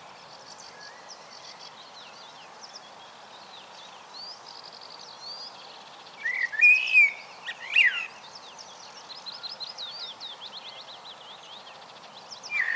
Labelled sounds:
Common Blackbird (Turdus merula)
- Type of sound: song